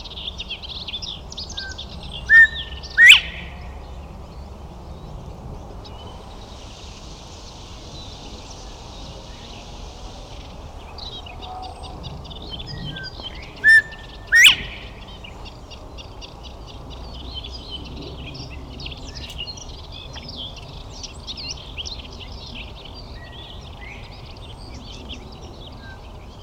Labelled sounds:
Northern Bobwhite (Colinus virginianus)
- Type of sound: song